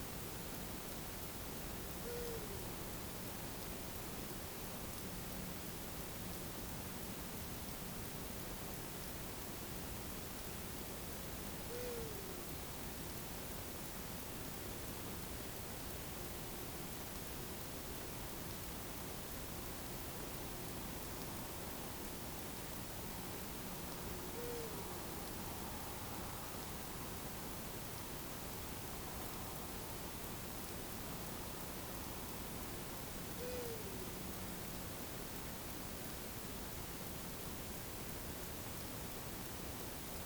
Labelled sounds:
Long-eared Owl (Asio otus)
- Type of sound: song